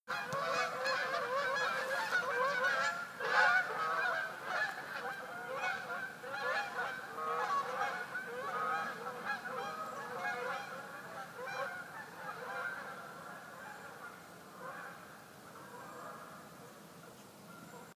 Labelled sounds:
Canada Goose (Branta canadensis)
- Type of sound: call
- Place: Powdermill Nature Reserve, United States
- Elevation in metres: 400
- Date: 2015-09-23 07:00